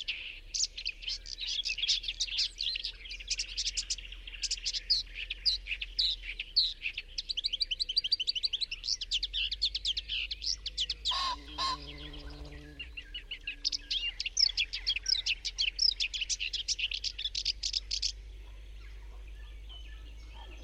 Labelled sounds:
Marsh Warbler (Acrocephalus palustris)
- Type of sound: song